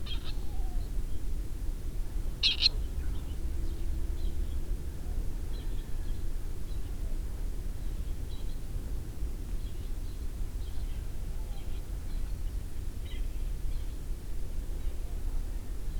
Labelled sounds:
Grey Partridge (Perdix perdix)
- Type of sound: call
- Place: Ryedale District (near Helperthorpe), North Yorkshire, England, United Kingdom
- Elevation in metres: 80
- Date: 2012-01-08 07:16
- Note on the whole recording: Grey partridge calls ... not filtered ... parabolic